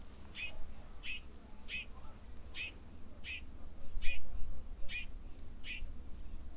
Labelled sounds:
Sharp-tailed Grass Tyrant (Culicivora caudacuta)
- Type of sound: call
- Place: Botucatu, São Paulo, Brazil
- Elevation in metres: 850
- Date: 2019-03-12 12:30